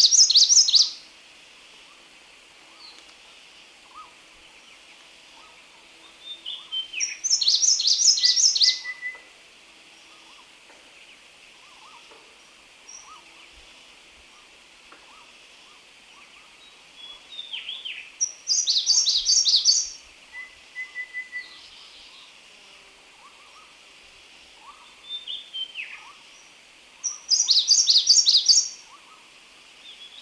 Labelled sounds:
Blyth's Leaf Warbler (Phylloscopus reguloides)
- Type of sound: song